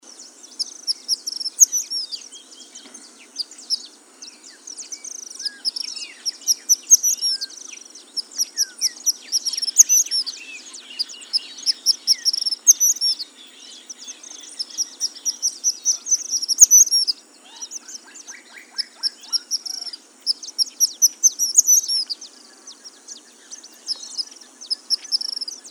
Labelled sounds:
White-throated Kingbird (Tyrannus albogularis)
- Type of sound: call, dawn song
- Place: 10 km S Pocone on Transpantaneira, Mato Grosso, Brazil
- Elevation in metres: 115
- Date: 2011-02-23 05:30
- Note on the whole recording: Natural vocalizations of a bird sitting about 1.5m up on fence along edge of grounds of lodge. Light, but not yet sunup. Observed it capture two insects between song bouts (one was a dragonfly). Photo: